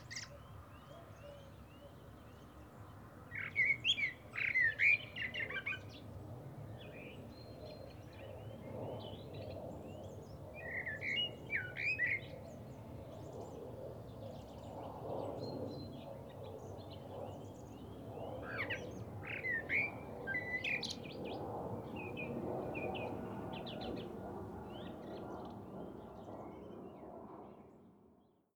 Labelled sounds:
Common Blackbird (Turdus merula)
- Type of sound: song